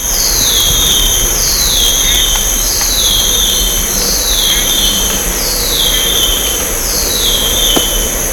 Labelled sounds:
White-breasted Wood Wren (Henicorhina leucosticta)
- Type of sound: song
- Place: Pipeline Road, Colon, Panama
- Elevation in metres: 100
- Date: 2000-12-24